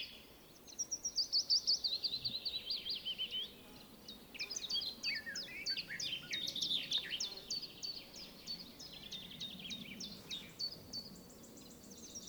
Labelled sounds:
Garden Warbler (Sylvia borin)
- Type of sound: song